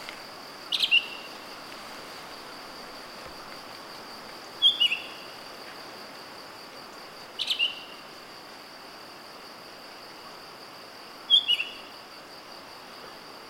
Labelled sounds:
Striated Bulbul (Alcurus striatus)
- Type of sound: song